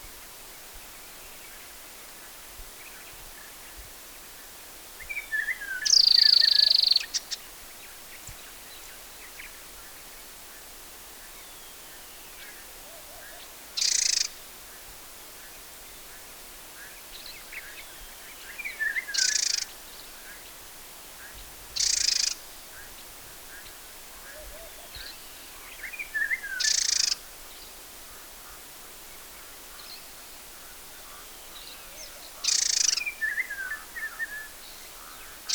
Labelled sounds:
Herero Chat (Namibornis herero)
- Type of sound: song